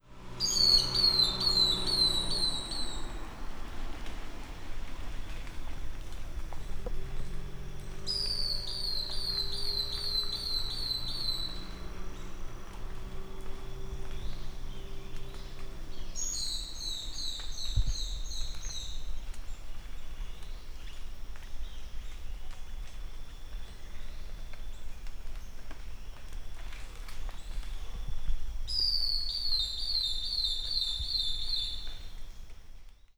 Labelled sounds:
Long-tailed Broadbill (Psarisomus dalhousiae)
- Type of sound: call
- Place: Fraser's Hill, Pahang, Malaysia
- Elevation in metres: 1200
- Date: 2022-12-15 18:00
- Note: Group of 25, calling from tall trees above Bishop Trail; not easy to view in low cloud but seen in canopy